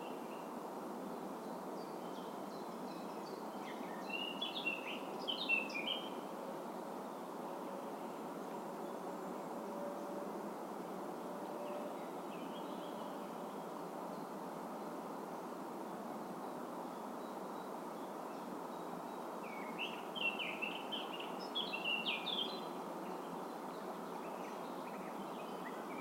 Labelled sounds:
Eurasian Blackcap (Sylvia atricapilla)
- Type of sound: song